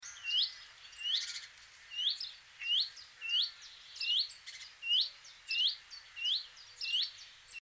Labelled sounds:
Willow Warbler (Phylloscopus trochilus)
- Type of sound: call
- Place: Til-Châtel, Côte-d'Or, Bourgogne-Franche-Comté, France
- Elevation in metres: 260
- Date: 2020-04-06 11:00
- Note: Phyloscopus for me but trochilus or collybita ? Recording in my garden